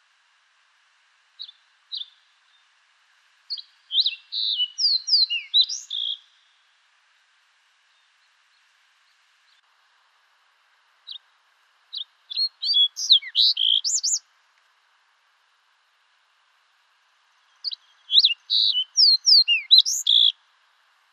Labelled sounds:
Slate-colored Fox Sparrow (Passerella schistacea)